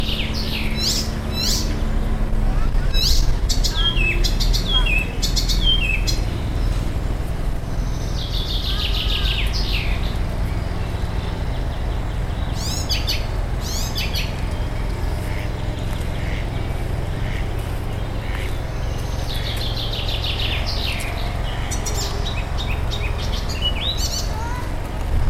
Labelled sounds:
Icterine Warbler (Hippolais icterina)
- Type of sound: song
- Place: Palangos miesto savivaldybė (near Palanga), Palangos miesto savivaldybė, Klaipėda County, Lithuania
- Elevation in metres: 10
- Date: 2014-06-06 14:12
- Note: In medium level to canopy, woodland, some conifers mixed with many other tress such as birch, oak, ash?, etc. After playback